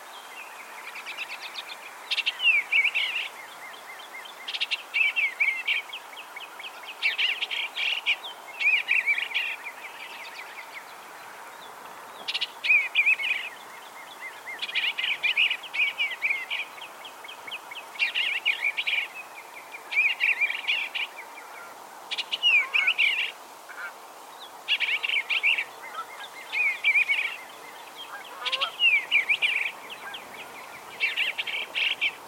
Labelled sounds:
Eastern Bluebird (Sialia sialis)
- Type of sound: song